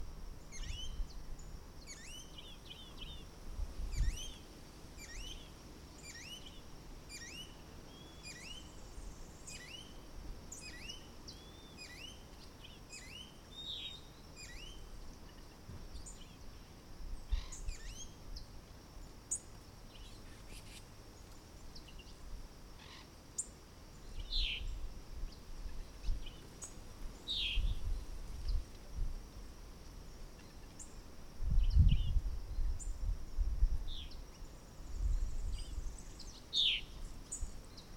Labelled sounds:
Variable Oriole (Icterus pyrrhopterus)
- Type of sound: imitation, song
- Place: Ubajay, Colón Department, Entre Ríos Province, Argentina
- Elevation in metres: 30
- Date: 2024-04-23 10:00